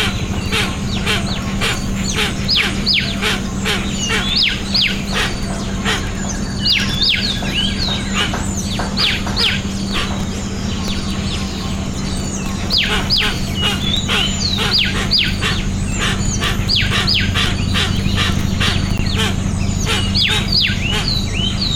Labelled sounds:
Hoatzin (Opisthocomus hoazin)